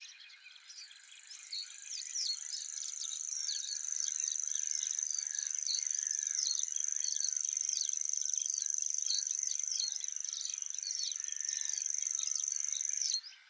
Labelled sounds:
Common Grasshopper Warbler (Locustella naevia)
- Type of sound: song
- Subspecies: naevia
- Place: Neeracherried ZH, Switzerland
- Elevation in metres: 410
- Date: 2010-05-23